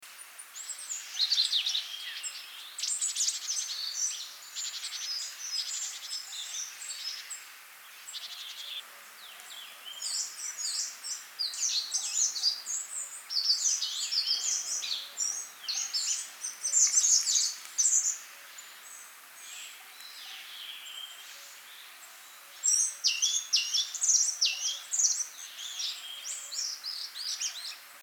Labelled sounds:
Dark-sided Flycatcher (Muscicapa sibirica)
- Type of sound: song
- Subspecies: sibirica
- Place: Terelj, Erdene, Töv, Mongolia
- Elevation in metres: 1500
- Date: 2017-06-09 06:36